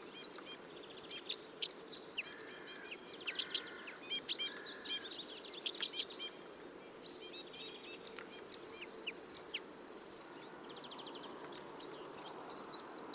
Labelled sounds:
Two-barred Crossbill (Loxia leucoptera)
- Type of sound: call